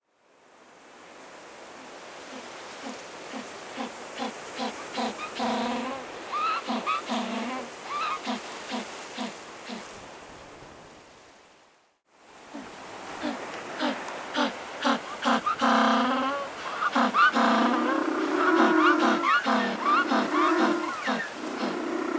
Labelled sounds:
African Penguin (Spheniscus demersus)
- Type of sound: call
- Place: Boulders Beach, South Africa
- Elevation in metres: 0
- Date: 2012-09-23 17:15